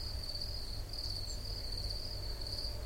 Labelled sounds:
Spotted Flycatcher (Muscicapa striata)
- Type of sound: nocturnal flight call
- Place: Lesquidic, Pleuven, Finistère, Bretagne, France
- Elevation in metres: 40
- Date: 2020-05-09 04:30